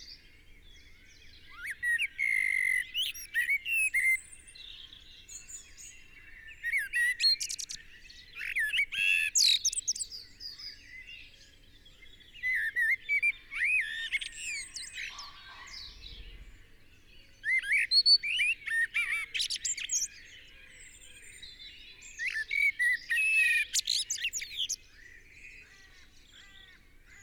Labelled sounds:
Common Blackbird (Turdus merula)
- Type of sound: song